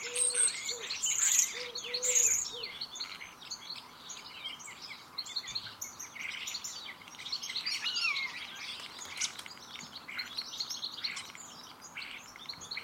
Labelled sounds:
Common Starling (Sturnus vulgaris)